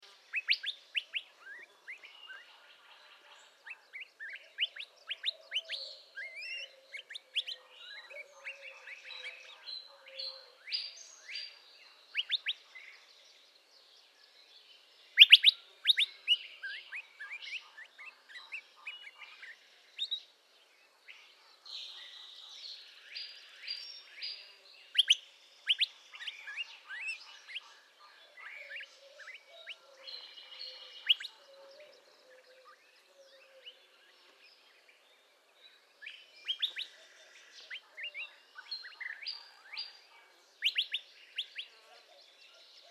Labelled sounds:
Curve-billed Thrasher (Toxostoma curvirostre)
- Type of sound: call, song
- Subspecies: maculatum
- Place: Arroyo Uvalama, Álamos, Sonora, Mexico
- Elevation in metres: 400
- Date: 2019-07-27 06:21